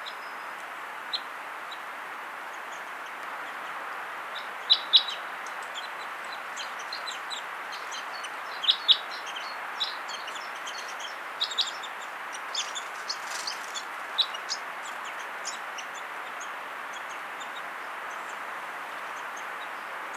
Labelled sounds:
Red Crossbill (Loxia curvirostra)
- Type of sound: flight call